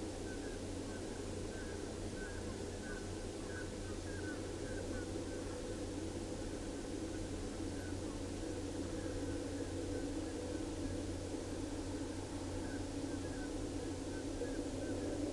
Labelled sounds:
Common Scoter (Melanitta nigra)
- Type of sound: nocturnal flight call